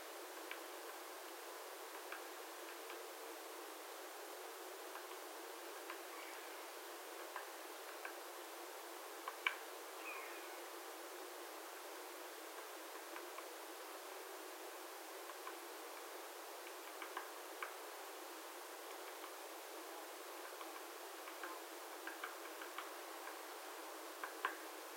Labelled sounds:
Great Spotted Woodpecker (Dendrocopos major)
- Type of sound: drumming